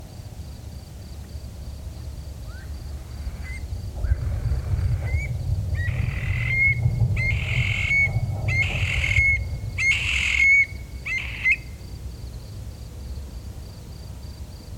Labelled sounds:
Eurasian Stone-curlew (Burhinus oedicnemus)
- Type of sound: song
- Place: Province de Boulemane, Fès-Meknès, Morocco
- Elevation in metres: 950
- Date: 2020-05-03 22:40